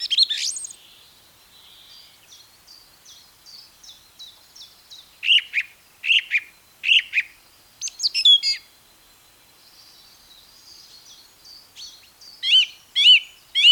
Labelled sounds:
Song Thrush (Turdus philomelos)
- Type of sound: song